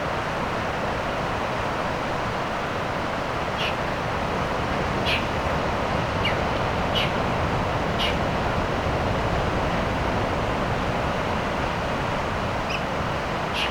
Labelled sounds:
Cook Reed Warbler (Acrocephalus kerearako)
- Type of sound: song